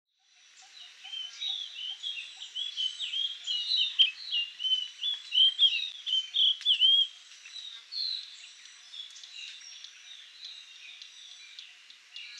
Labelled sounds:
Nilgiri Flycatcher (Eumyias albicaudatus)
- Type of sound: song
- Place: Deshadan Mountain Resort, Munnar, Idukki County, Kerala, India
- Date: 2017-04-14 15:30